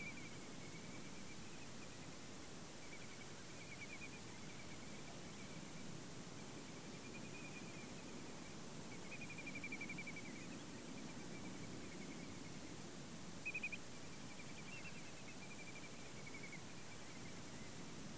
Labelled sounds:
Eurasian Whimbrel (Numenius phaeopus)
- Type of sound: nocturnal flight call